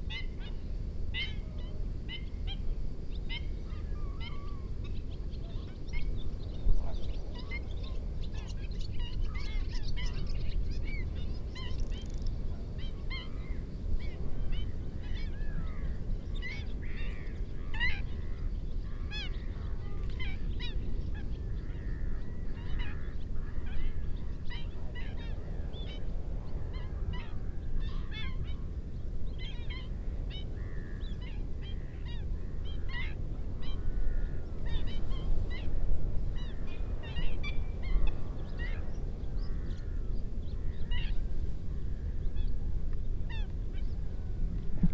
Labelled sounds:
Black-winged Stilt (Himantopus himantopus)
- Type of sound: call